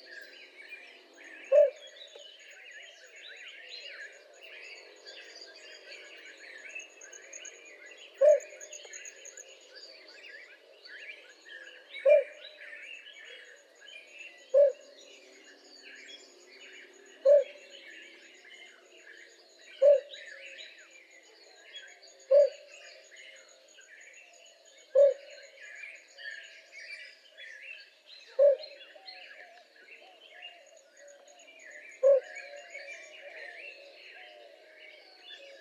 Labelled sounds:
Russet-crowned Motmot (Momotus mexicanus)
- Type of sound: call